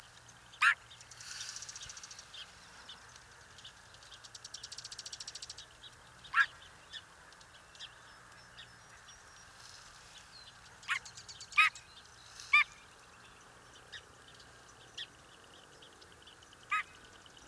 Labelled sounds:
Pied-billed Grebe (Podilymbus podiceps)
- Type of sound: call
- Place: Toluca de Lerdo, Toluca, Estado de México, Mexico
- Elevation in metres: 2700
- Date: 2022-01-16 08:00